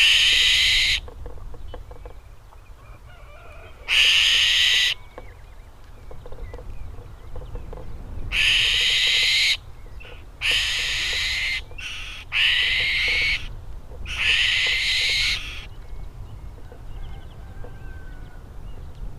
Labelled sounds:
Black-winged Kite (Elanus caeruleus)